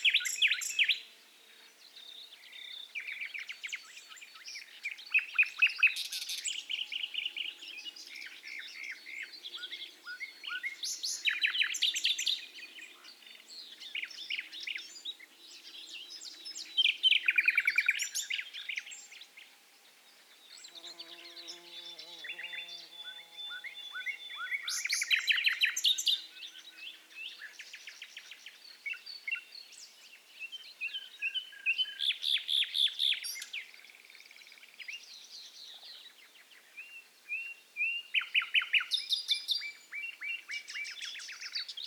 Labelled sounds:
Common Nightingale (Luscinia megarhynchos)
- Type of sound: song